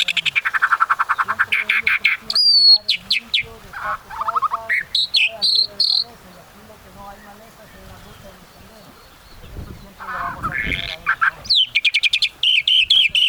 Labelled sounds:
Long-tailed Mockingbird (Mimus longicaudatus)
- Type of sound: song